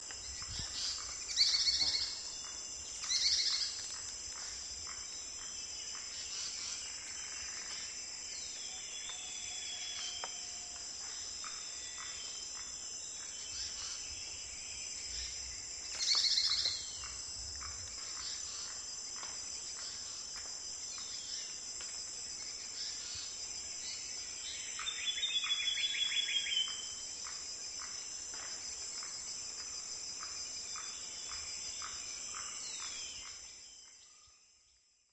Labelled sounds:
Red-bellied Paradise Flycatcher (Terpsiphone rufiventer)
- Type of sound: call, song
- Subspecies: nigriceps
- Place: Parc National de la Forêt de Taï, Ivory Coast
- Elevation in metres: 130
- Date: 2018-04-15 09:00